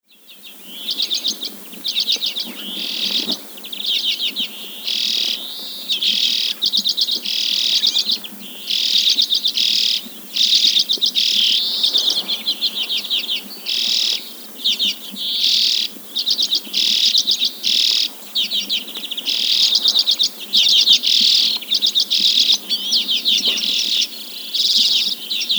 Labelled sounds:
Arctic Redpoll (Acanthis hornemanni)
- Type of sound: call, song
- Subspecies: exilipes
- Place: Melkefoss, Sør-Varanger, Finnmark, Norway
- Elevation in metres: 30
- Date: 2016-04-06 07:30
- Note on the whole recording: A probable hybrid-zone area. Flocks in Øvre Pasvik seem to some extent to be a mix of more or less "pure" ecilipes and pale flammeas. Rump more or less unstriped white, and especially females with som striping. Mostly all-white under-tail coverts. Maybe a good idea to move subspecies exilipes from Carduelis hornemanni to Carduelis flammea ... (!?)